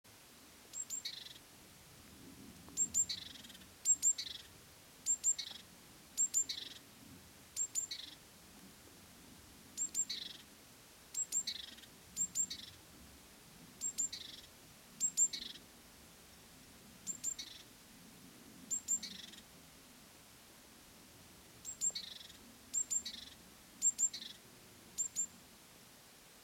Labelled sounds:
Great Tit (Parus major)
- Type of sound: song
- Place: Torgu Parish, Saaremaa, Estonia
- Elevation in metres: 10
- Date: 2015-02-28 17:30